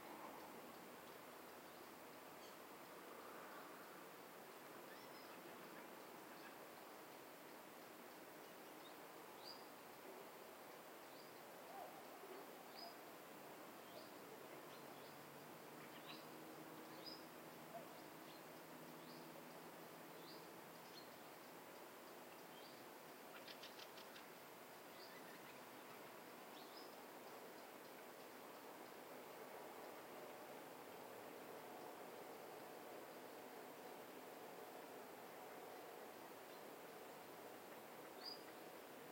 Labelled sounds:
Fieldfare (Turdus pilaris)